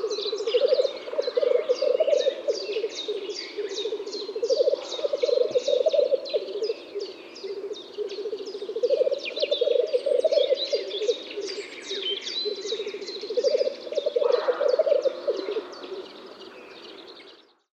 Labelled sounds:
Black Grouse (Lyrurus tetrix)
- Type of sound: song